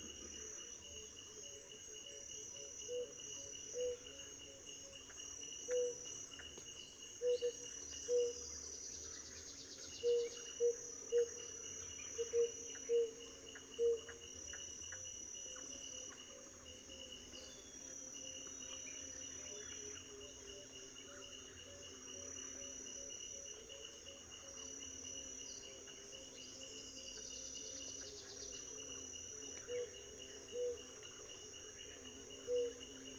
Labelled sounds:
Tambourine Dove (Turtur tympanistria)
- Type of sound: song